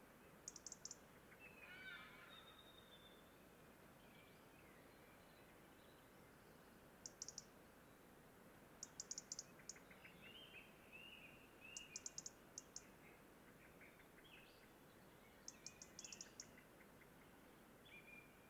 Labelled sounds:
European Robin (Erithacus rubecula)
- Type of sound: call